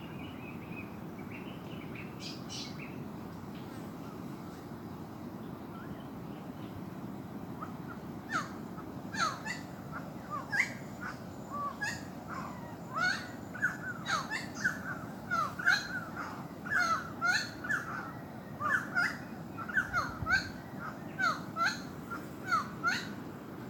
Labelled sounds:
Helmeted Friarbird (Philemon buceroides)
- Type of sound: song